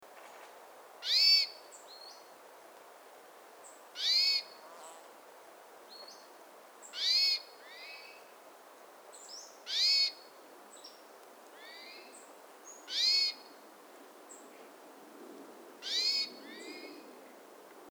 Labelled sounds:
Hermit Thrush (Catharus guttatus)
- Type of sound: call
- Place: Mt Baker-Snoqualmie NF, Washington (not exact location), United States
- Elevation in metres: 1200
- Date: 2015-06-16 12:28